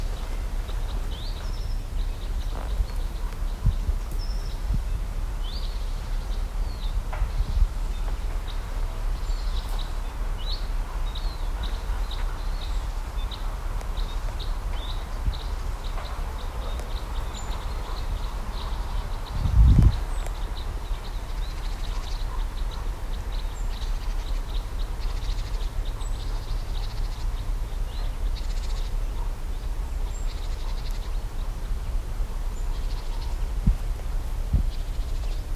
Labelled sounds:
Two-barred Crossbill (Loxia leucoptera)
- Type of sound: flight call
- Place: Falsterbo, Vellinge Municipality, Skåne län, Sweden
- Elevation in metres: 0
- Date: 2020-09-16 09:20
- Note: At least 3 female/juv migrating birds seen flying over. Only a handful of "beep" calls on the recording, all other Crossbill calls are from Red Crossbills of type C ("glip") according to Magnus Robb's 2000 article in DB. Recorded with Iphone without external mic